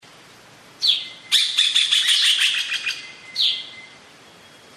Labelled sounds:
Hispaniolan Woodpecker (Melanerpes striatus)
- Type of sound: call
- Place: Playa Bávaro, Punta Cana, Dominican Republic
- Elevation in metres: 5
- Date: 2012-06-10 06:00